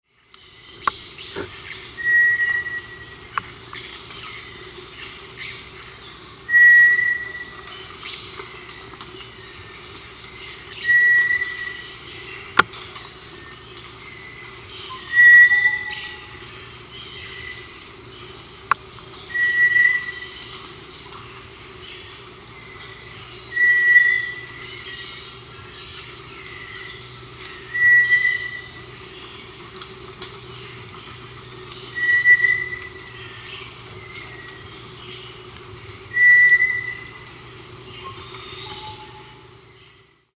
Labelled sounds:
Cinereous Tinamou (Crypturellus cinereus)
- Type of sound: song
- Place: Sucumbíos: 'Sacha Lodge', n bank Río Napo, Ecuador
- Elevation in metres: 230
- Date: 1995-02-19 08:30